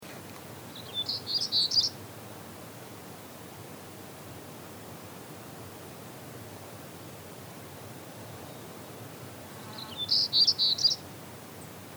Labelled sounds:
Black-throated Grey Warbler (Setophaga nigrescens)
- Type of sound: song
- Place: Rim Road, Uncompahgre Plateau, Montrose County, Colorado, United States
- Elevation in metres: 2400
- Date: 2014-05-19 10:07